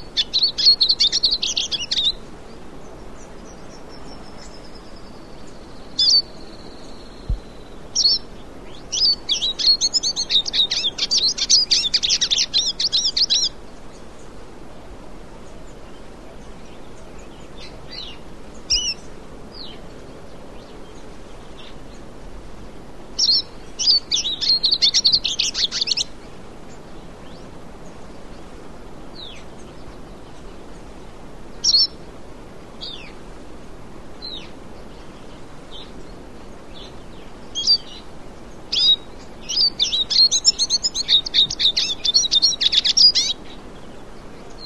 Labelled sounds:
Yellow-bellied Siskin (Spinus xanthogastrus)